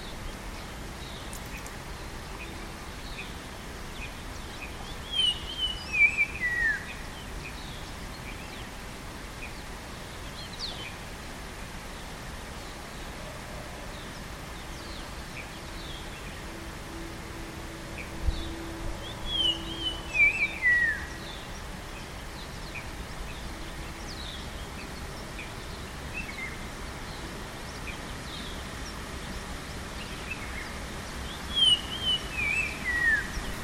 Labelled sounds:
Black-crowned Tchagra (Tchagra senegalus)
- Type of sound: song